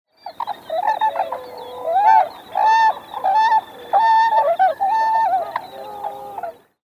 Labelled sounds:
Tundra Swan (Cygnus columbianus)
- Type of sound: call
- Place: Ferndale Bottoms, Ferndale, Humboldt County, California, United States
- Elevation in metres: 10
- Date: 2017-01-27 17:15
- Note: calls among a flock of about 200